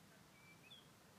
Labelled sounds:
Cape Robin-Chat (Cossypha caffra)
- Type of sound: song
- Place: Stellenbosch, Cape Winelands, Western Cape, South Africa
- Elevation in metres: 130
- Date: 2016-01-11 09:00